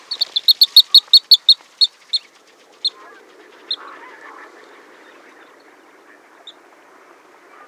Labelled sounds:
Little Stint (Calidris minuta)
- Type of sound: flight call
- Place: Zavkhan, Uvs, Mongolia
- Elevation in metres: 1100
- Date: 2022-09-06 07:30